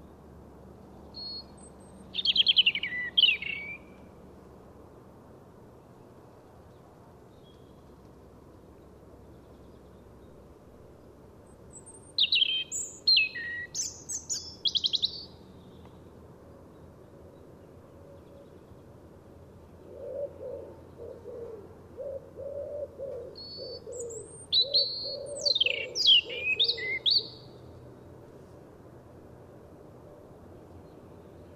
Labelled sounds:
European Robin (Erithacus rubecula)
- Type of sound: song